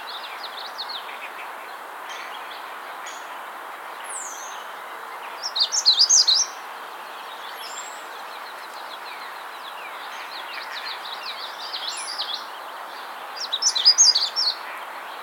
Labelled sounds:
Magnolia Warbler (Setophaga magnolia)
- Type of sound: song